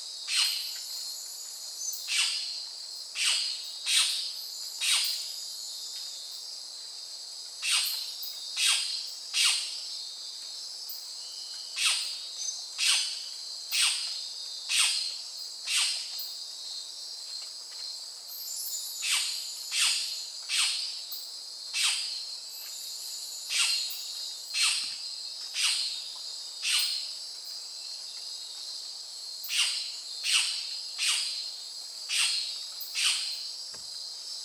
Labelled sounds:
Barred Owlet-nightjar (Aegotheles bennettii)
- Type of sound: Calls